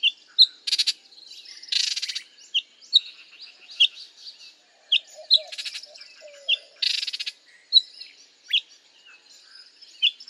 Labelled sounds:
Streak-backed Oriole (Icterus pustulatus)
- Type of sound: dawn song